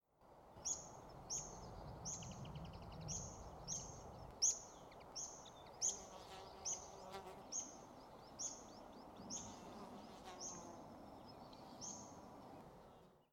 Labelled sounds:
Water Pipit (Anthus spinoletta)
- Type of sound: call
- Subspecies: spinoletta
- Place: Passo Gardena, Trentino-Alto Adige, Italy
- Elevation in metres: 2200
- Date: 2022-06-23 06:00